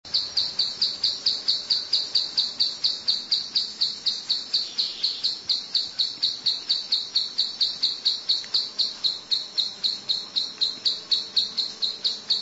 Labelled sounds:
Plain-winged Woodcreeper (Dendrocincla turdina)
- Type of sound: song
- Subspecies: turdina
- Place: Boraceia Biological Station, SP state, Brazil
- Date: 1997-09-04